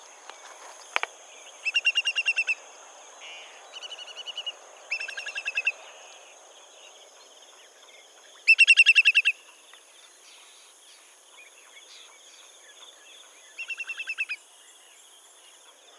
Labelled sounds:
Eurasian Whimbrel (Numenius phaeopus)
- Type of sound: flight call
- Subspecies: variegatus
- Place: Boardwalk hide, Mai Po Nature Reserve, Hong Kong, China
- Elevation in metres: 2
- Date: 2020-08-28 07:00
- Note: Birds leaving foraging area to roost